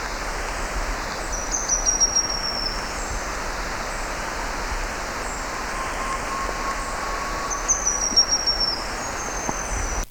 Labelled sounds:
Tepui Spinetail (Cranioleuca demissa)
- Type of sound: song
- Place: La Escalera, Sierra de Lema, Bolívar, Venezuela
- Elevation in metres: 1300
- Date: 1994-07-13